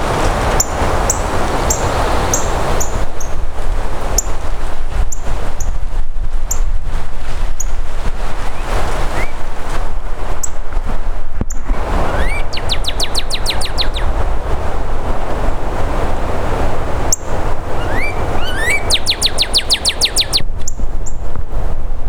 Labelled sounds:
Northern Cardinal (Cardinalis cardinalis)